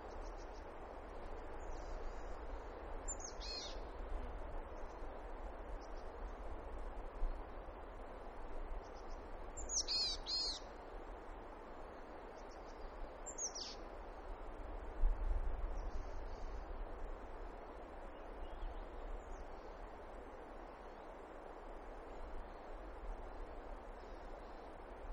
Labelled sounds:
Boreal Chickadee (Poecile hudsonicus)
- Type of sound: call